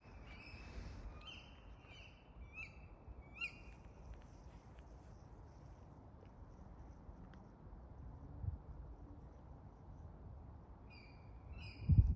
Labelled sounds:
Tawny Owl (Strix aluco)
- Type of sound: alarm call, call
- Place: Solna, Solna Municipality, Stockholms län, Sweden
- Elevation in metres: 20
- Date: 2022-12-25 22:02
- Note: Two recordings that are put together